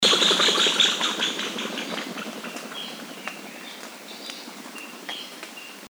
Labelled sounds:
Reeves's Pheasant (Syrmaticus reevesii)
- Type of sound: flight call
- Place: Dongzhai Nature Reserve (disused road through forest), Henan Province, China
- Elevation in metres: 280
- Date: 2014-06-16 05:55
- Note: Partial flight call, missing the very beginning